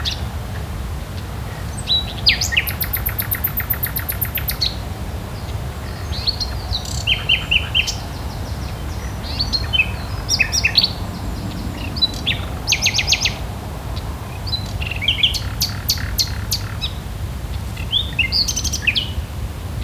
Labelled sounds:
Common Nightingale (Luscinia megarhynchos)
- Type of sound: song